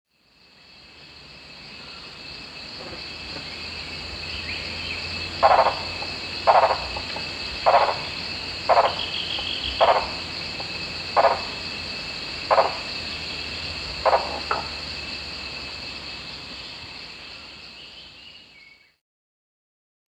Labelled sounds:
Blue-bearded Bee-eater (Nyctyornis athertoni)
- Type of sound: call
- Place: Doi Chiang Dao, Thailand
- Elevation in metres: 500